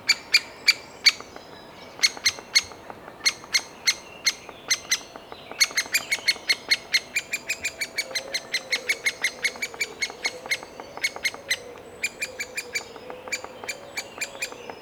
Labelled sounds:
Great Spotted Woodpecker (Dendrocopos major)